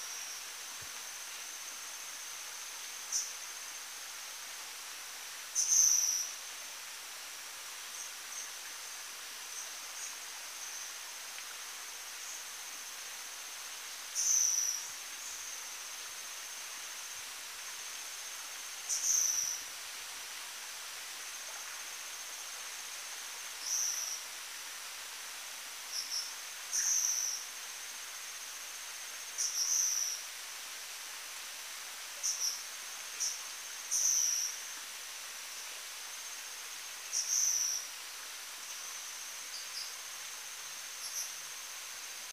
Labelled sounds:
White-throated Kingbird (Tyrannus albogularis)
- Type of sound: dawn song